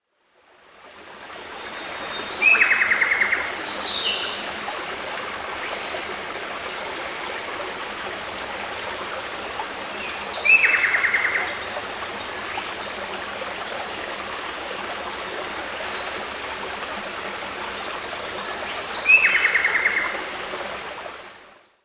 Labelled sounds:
Bower's Shrikethrush (Colluricincla boweri)
- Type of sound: song
- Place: Mount Hypipamee NP, Atherton Tableland Qld, Australia
- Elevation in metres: 1000
- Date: 2013-11-06 09:30
- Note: Water noise from stream